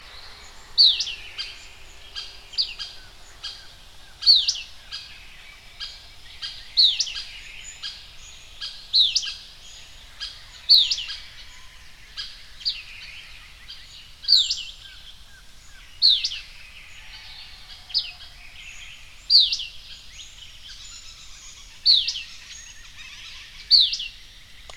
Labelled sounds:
Greenish Elaenia (Myiopagis viridicata)